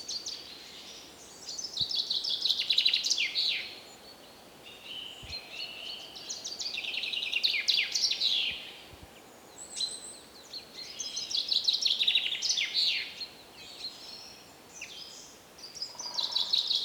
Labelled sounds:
Common Chaffinch (Fringilla coelebs)